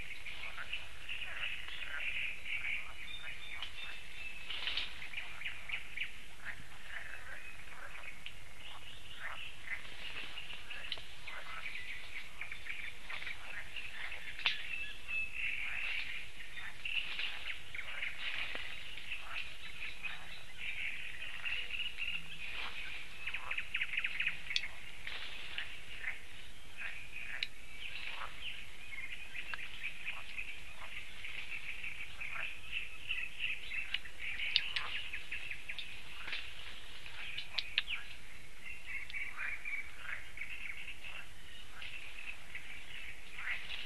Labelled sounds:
Eurasian Bittern (Botaurus stellaris)
- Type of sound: song